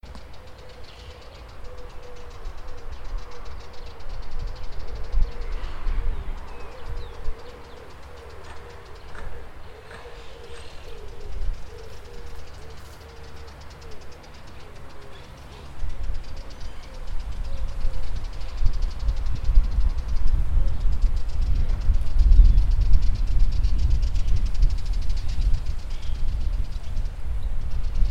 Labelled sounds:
Sardinian Warbler (Curruca melanocephala)
- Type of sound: alarm call
- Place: Baix Camp (near Cambrils), Tarragona, Catalunya, Spain
- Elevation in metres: 0
- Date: 2020-06-08 09:00